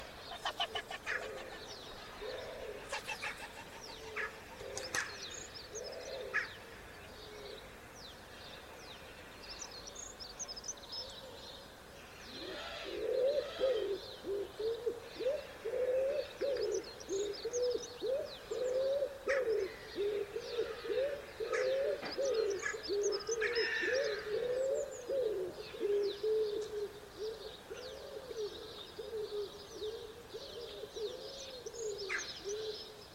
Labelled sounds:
Common Wood Pigeon (Columba palumbus)
- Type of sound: call, flight call
- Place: Brederolaan, Eindhoven, Noord-Brabant, Netherlands
- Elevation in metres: 20
- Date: 2023-02-12 08:04